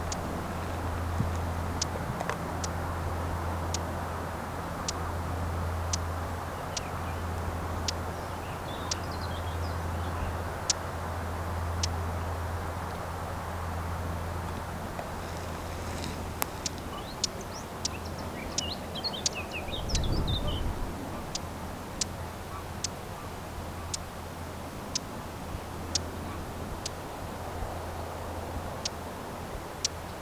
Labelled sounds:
Lesser Whitethroat (Curruca curruca)
- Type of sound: call
- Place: Gedser, Kroghage, Denmark
- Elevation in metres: 1
- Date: 2014-04-27 07:36